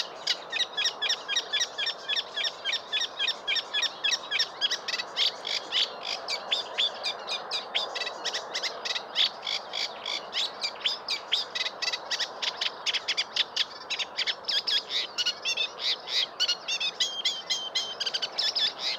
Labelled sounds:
Eurasian Reed Warbler (Acrocephalus scirpaceus)
- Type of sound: song